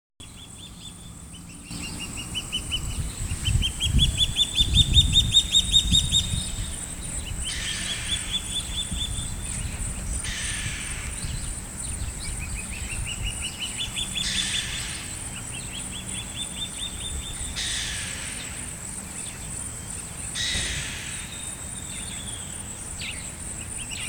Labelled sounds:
Gabar Goshawk (Micronisus gabar)
- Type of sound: call
- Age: adult
- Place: University Campus, Maiduguri, Borno, Nigeria
- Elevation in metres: 340
- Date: 2021-06-22 17:30